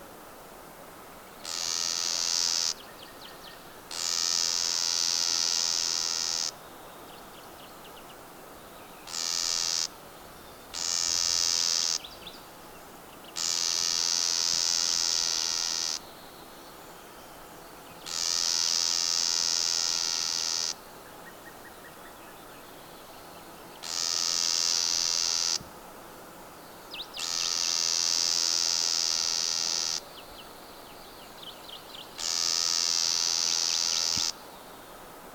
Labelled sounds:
Chinese Bush Warbler (Locustella tacsanowskia)
- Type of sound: song